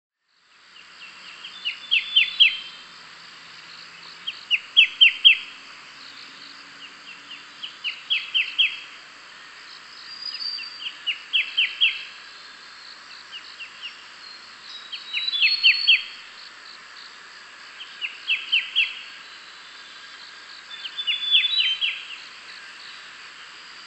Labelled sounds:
Blyth's Shrike-babbler (Pteruthius aeralatus)